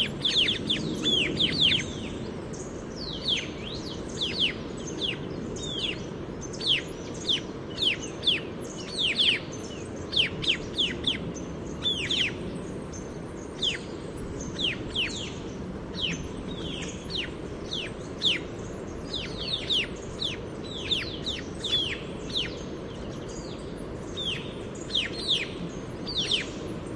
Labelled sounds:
White-capped Tanager (Sericossypha albocristata)
- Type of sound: song